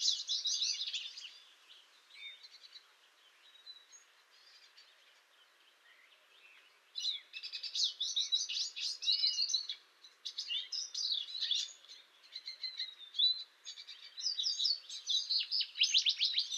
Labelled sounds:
Lesser Goldfinch (Spinus psaltria)
- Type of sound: song